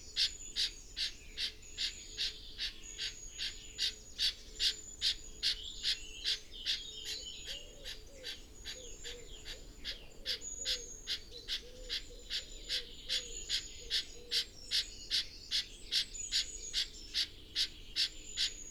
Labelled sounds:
Red-legged Partridge (Alectoris rufa)
- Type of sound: call